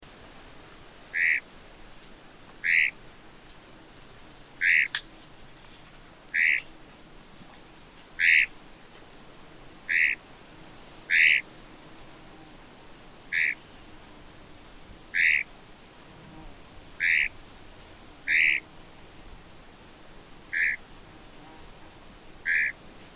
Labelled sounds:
White-crowned Manakin (Pseudopipra pipra)
- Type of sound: call
- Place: Tepui Trail, Cabañas Yankuam, Zamora-Chinchipe, Ecuador
- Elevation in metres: 1630
- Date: 2011-08-12 13:00
- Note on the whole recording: natural vocalization; calls from a bird at a lek